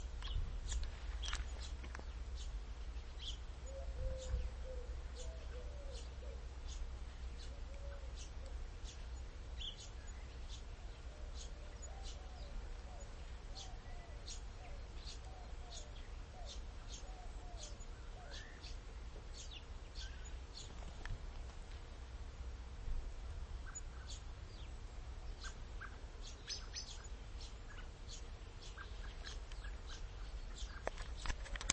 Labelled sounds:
Eurasian Tree Sparrow (Passer montanus)
- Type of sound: call, song
- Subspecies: montanus
- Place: Tifanet. Fabryka ruchu. Bułka A. (near Kęty), Powiat oświęcimski, Małopolskie, Poland
- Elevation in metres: 280
- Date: 2021-02-10 13:57